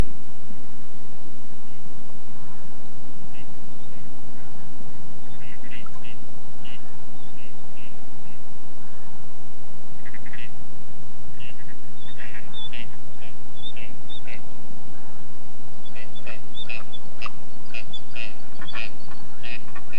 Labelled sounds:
Gadwall (Mareca strepera)
- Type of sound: nocturnal flight call
- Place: Ballyvoge, Cork, County Cork, Ireland
- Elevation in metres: 50
- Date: 2021-10-21 04:00